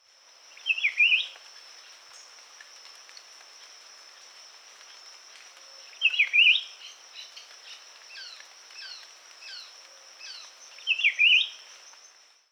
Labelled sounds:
Rufous-browed Peppershrike (Cyclarhis gujanensis)
- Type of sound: song
- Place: Bosque El Algarrobo, Vereda San Pedro, Tamara, Casanare, Colombia
- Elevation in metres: 560
- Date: 2015-03-21 06:15
- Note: ID accurancy: 70%. Habitat: Dosel de Bosque secundario. Distance to mic: 40 m. Tascam DR-100MKII, Sennheiser ME66.Reference:150321_2084